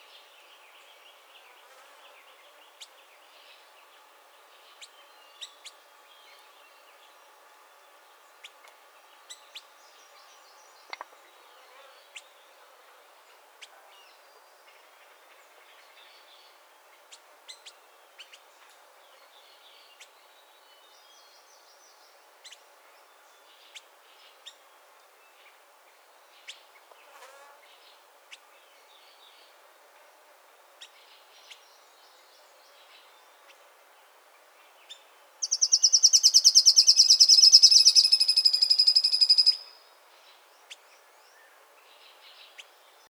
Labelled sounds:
Beautiful Nuthatch (Sitta formosa)